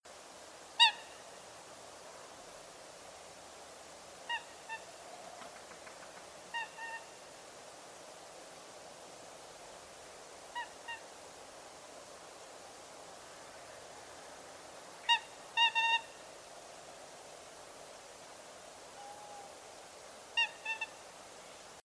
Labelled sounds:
Eurasian Coot (Fulica atra)
- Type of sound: nocturnal flight call
- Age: adult
- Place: Pléhédel, Côtes-d'Armor, Bretagne, France
- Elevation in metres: 90
- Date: 2023-01-22 00:30